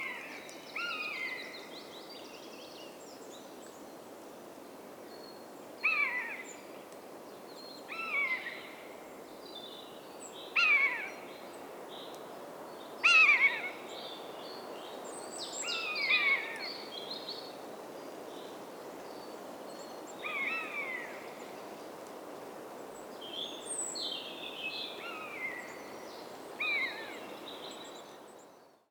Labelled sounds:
Common Buzzard (Buteo buteo)
- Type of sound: flight call